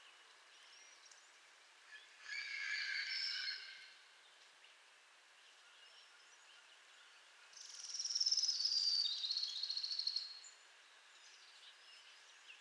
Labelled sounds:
White-striped Woodcreeper (Lepidocolaptes leucogaster)